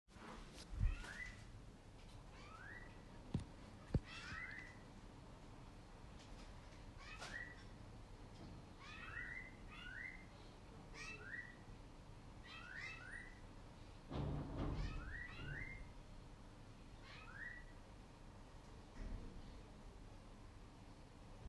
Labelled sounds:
Rufous-bellied Thrush (Turdus rufiventris)
- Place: Buenos Aires, Comuna 15, Buenos Aires, Argentina
- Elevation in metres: 20
- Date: 2023-10-01 10:17